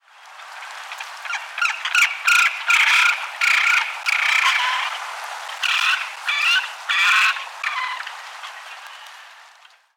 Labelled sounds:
Snares Penguin (Eudyptes robustus)
- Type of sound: call
- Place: Snares Island, New Zealand
- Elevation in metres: -10
- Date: 2017-11-15 11:00